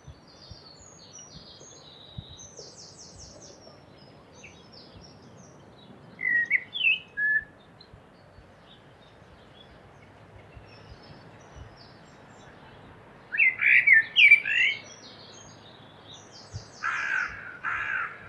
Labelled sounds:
Common Blackbird (Turdus merula)
- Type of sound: song